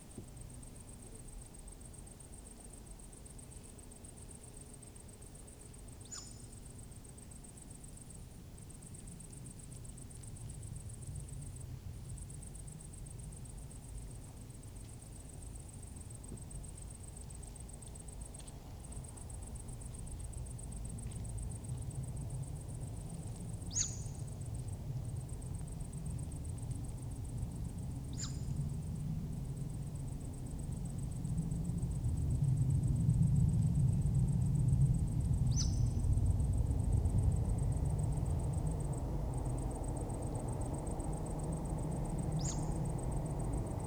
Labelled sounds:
Ural Owl (Strix uralensis)